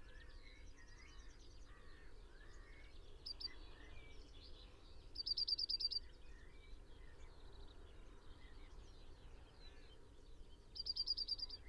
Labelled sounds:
Yellowhammer (Emberiza citrinella)
- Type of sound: call